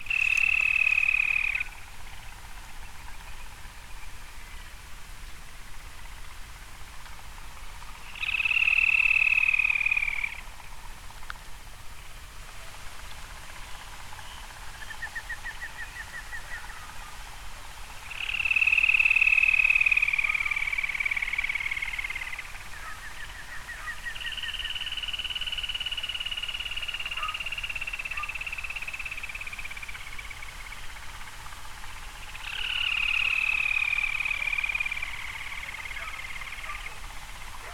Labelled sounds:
Rufous-sided Crake (Laterallus melanophaius)
- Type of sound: song
- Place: Fazenda Sao Pedro, Curitiba, Paraná, Brazil
- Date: 2004-08-10 17:00
- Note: ID certainty 80%. (Archiv. tape 334 side B track 19 seq. B)